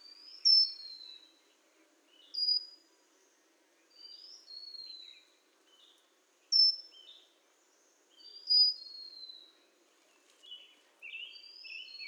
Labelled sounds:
Pygmy Cupwing (Pnoepyga pusilla)
- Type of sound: song